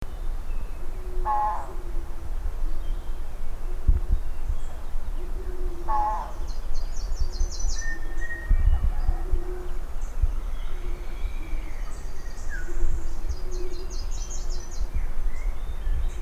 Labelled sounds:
Broad-billed Motmot (Electron platyrhynchum)
- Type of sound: song
- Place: Distrito Metropolitano de Quito, Pichincha, Parroquia Nanegalito, Nueva Granada, Hacienda Los Yumbos, Ecuador
- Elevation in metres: 1600
- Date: 2020-08-30 06:37